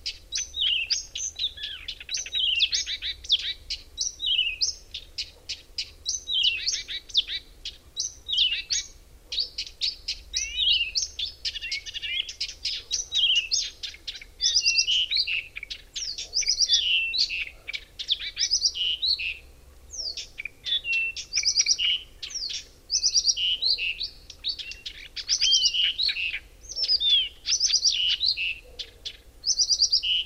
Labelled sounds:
Blyth's Reed Warbler (Acrocephalus dumetorum)